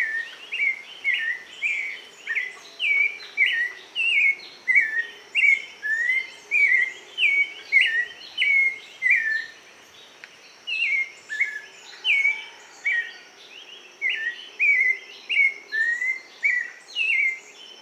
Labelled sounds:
Clay-colored Thrush (Turdus grayi)
- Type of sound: song